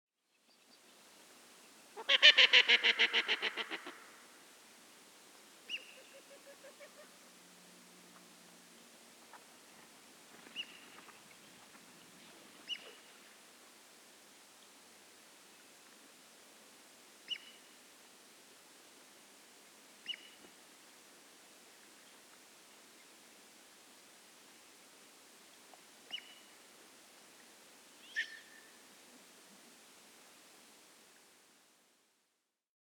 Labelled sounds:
Grey Teal (Anas gracilis)
- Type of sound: call
- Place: Mount Wood Homestead area, Sturt NP, New South Wales, Australia
- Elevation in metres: 130
- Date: 2020-08-29 04:30